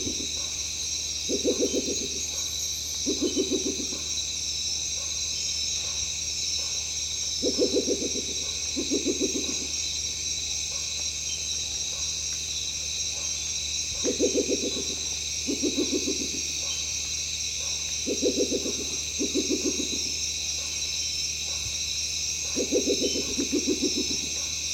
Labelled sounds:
Spectacled Owl (Pulsatrix perspicillata)